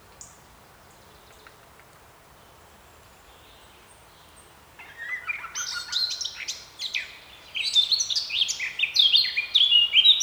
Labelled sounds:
Eurasian Blackcap (Sylvia atricapilla)
- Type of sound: song